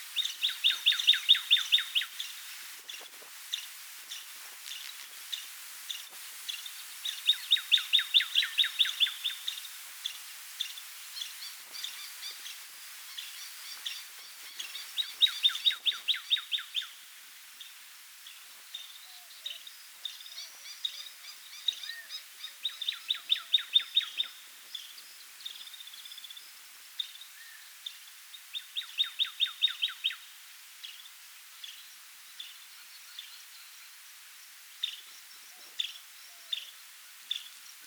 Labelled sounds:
Pyrrhuloxia (Cardinalis sinuatus)
- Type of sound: song